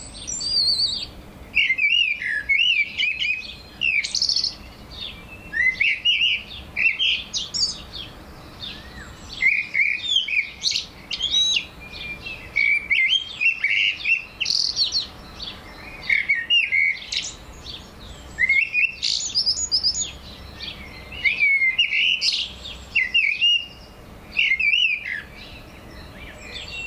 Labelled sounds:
Common Blackbird (Turdus merula)
- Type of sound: song